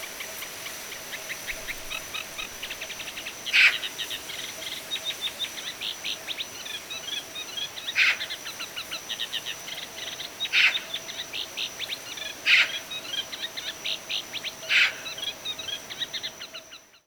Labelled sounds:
Eurasian Magpie (Pica pica)
- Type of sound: call